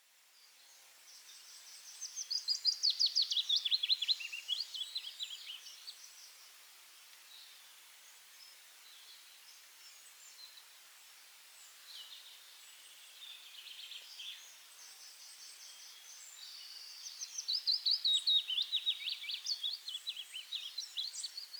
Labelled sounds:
Willow Warbler (Phylloscopus trochilus)
- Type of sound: song
- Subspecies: trochilus
- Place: Haut-Jura, Gex, Ain, France
- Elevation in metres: 1480
- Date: 2014-06-13 11:00